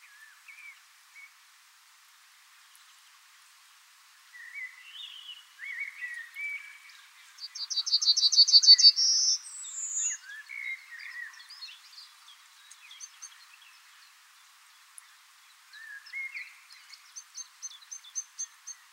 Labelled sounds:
Yellowhammer (Emberiza citrinella)
- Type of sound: song